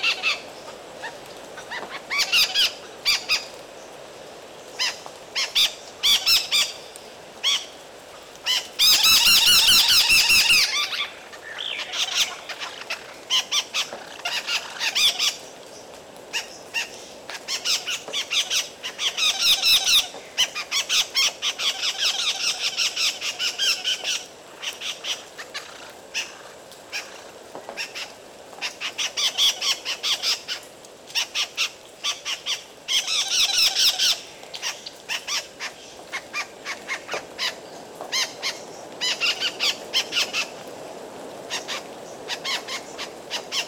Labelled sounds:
Southern White-crowned Shrike (Eurocephalus anguitimens)